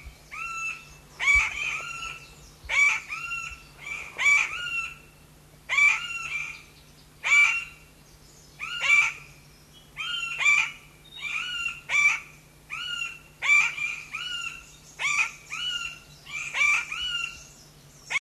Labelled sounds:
Chestnut Forest Rail (Rallicula rubra)
- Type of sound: call
- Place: Lake Habbema trek, Snow Mountains, Papua, Indonesia
- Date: 2002-06-26 09:00